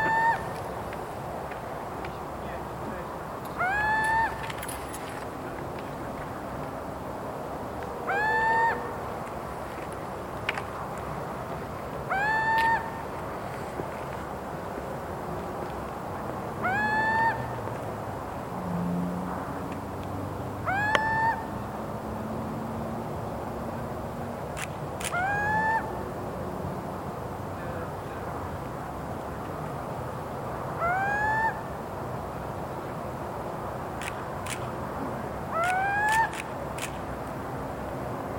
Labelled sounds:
Little Owl (Athene noctua)
- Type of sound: call